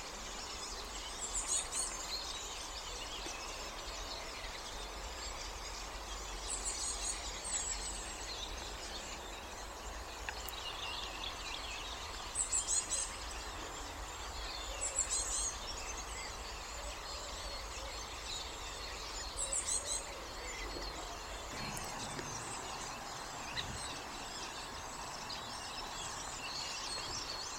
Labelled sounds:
Redwing (Turdus iliacus)